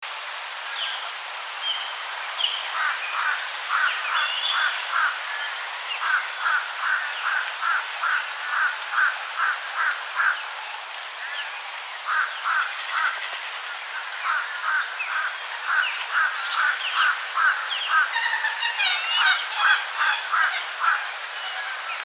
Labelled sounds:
Fish Crow (Corvus ossifragus)
- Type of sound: call
- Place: Circle B Bar Reserve, Lakeland, Polk County, Florida, United States
- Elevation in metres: 30
- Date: 2019-01-14 12:56